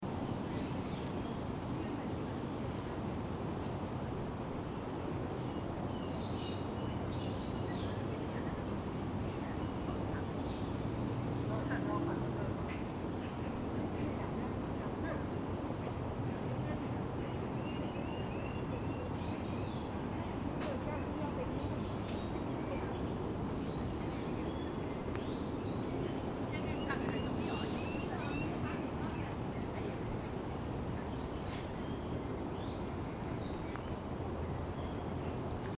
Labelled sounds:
Pale-legged Leaf Warbler (Phylloscopus tenellipes)
- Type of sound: call
- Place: Beijing, Yuanmingyuan Park, China
- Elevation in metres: 50
- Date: 2022-05-27 10:00
- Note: zoom h5+ntg5